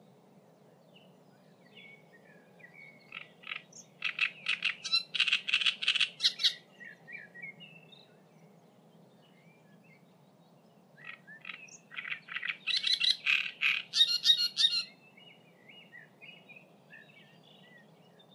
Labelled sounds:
Great Reed Warbler (Acrocephalus arundinaceus)
- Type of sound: song